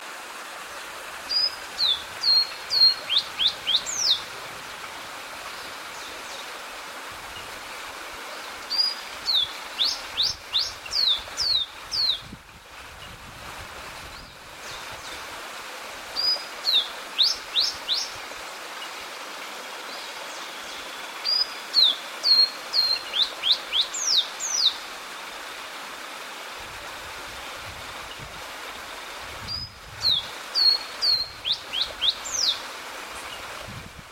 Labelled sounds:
White-rimmed Brushfinch (Atlapetes leucopis)
- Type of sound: dawn song, song
- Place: Santa Barbara, Sucumbios, Ecuador
- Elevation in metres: 2500
- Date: 2015-09-26 06:00
- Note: In humid temperate forest near a stream